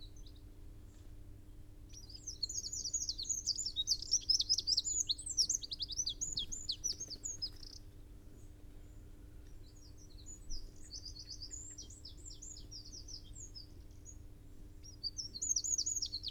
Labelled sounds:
Eurasian Wren (Troglodytes troglodytes)